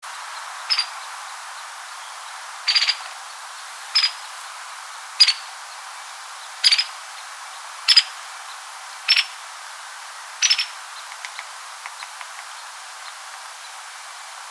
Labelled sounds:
White-headed Woodpecker (Leuconotopicus albolarvatus)
- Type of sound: call
- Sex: male
- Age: adult
- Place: Camp Polk Meadow Preserve, Sisters, Deschutes County, Oregon, United States
- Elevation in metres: 900
- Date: 2020-02-29 13:39